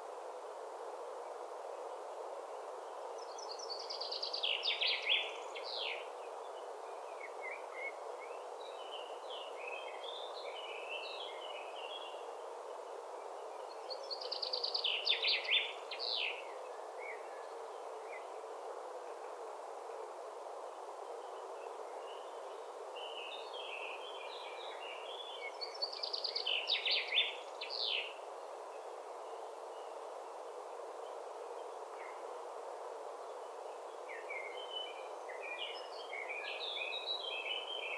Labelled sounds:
Common Chaffinch (Fringilla coelebs)
- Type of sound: song